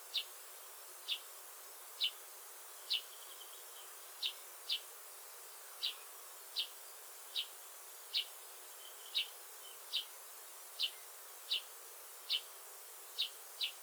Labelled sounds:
Eurasian Tree Sparrow (Passer montanus)